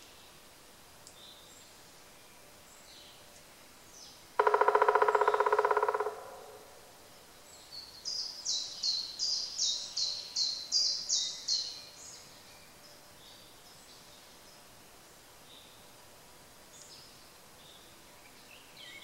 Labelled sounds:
Black Woodpecker (Dryocopus martius)